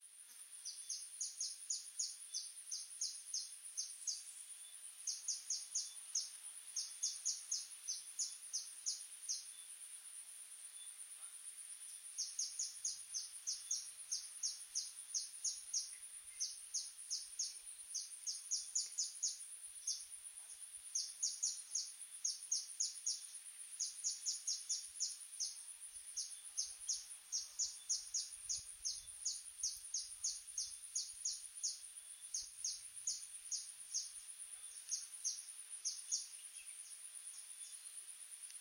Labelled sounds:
Olive-bellied Sunbird (Cinnyris chloropygius)
- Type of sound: call
- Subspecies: kempi
- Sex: male
- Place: Libassa Ecolodge, Margibi, Liberia
- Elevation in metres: 10
- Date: 2015-05-30 17:45